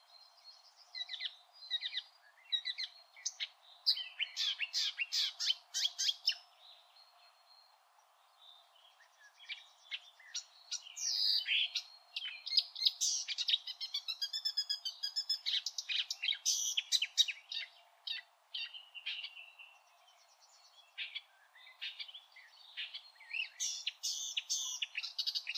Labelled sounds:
Marsh Warbler (Acrocephalus palustris)
- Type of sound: song
- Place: Dahme-Spreewald (near Heidesee), Brandenburg, Germany
- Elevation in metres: 40
- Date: 2021-06-18 04:49